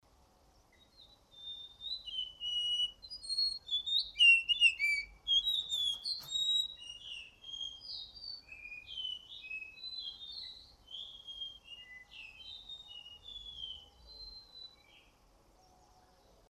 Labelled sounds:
Blue Whistling Thrush (Myophonus caeruleus)
- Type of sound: song
- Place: Sattal Ashram, Nainital, Uttarakhand, India
- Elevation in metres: 1400
- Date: 2016-10-26 08:08